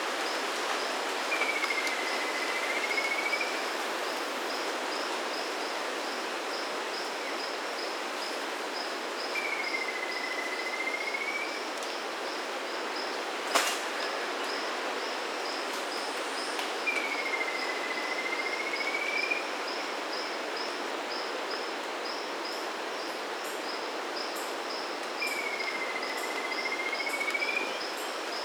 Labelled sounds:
Rufous-capped Antthrush (Formicarius colma)
- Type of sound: song
- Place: Iturralde, Departamento de La Paz, Bolivia
- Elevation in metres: 360
- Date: 2017-11-11 10:00
- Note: Amplified, high-pass 250-300 Hz